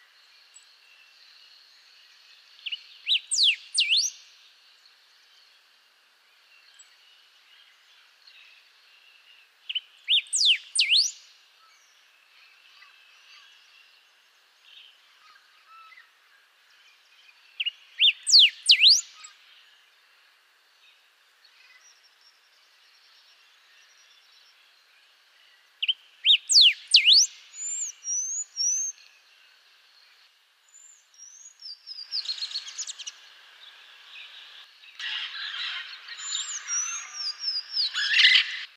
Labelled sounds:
Sayaca Tanager (Thraupis sayaca)
- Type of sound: song